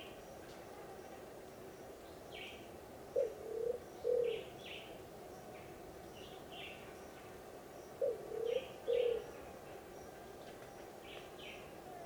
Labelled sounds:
White-crowned Pigeon (Patagioenas leucocephala)
- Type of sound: song